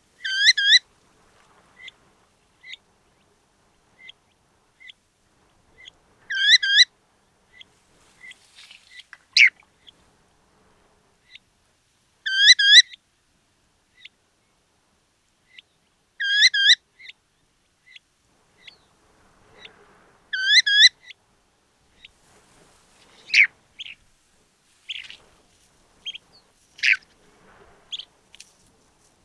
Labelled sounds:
Stilt Sandpiper (Calidris himantopus)
- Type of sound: call